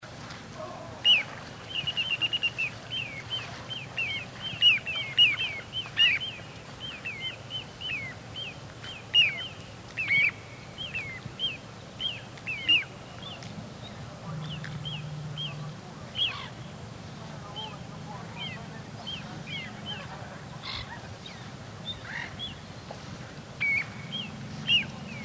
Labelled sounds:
Little Ringed Plover (Charadrius dubius)
- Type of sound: call
- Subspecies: curonicus
- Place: Oulu, Finland
- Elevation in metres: 0
- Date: 1982-06-27
- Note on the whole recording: Ref. tape A 538-577